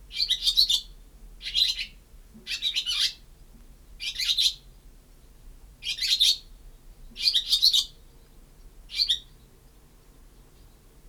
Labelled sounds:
Barn Swallow (Hirundo rustica)
- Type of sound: call